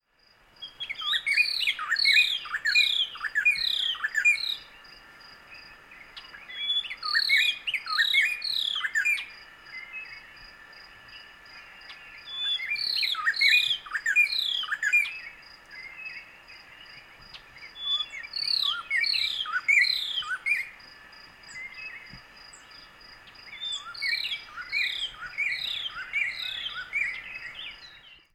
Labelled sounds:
White-browed Robin-Chat (Cossypha heuglini)
- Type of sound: song
- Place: Karatu, Arusha Region, Tanzania
- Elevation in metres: 1300
- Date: 2019-02-13 06:30
- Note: Adult and juveniles; former giving bursts of song at dawn whilst taking insects from light under dense shade a campsite. Same individual as featured in XC459157